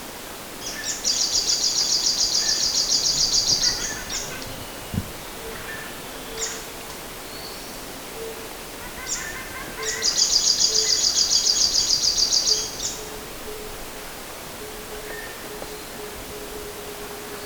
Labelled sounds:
Chapin's Apalis (Apalis chapini)
- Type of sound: song
- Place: Nyamigado camp (and day trips from here), Mafwemiro forest, Mpwapwa, Dodoma Region, Tanzania
- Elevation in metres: 1990
- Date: 2019-06-15 08:02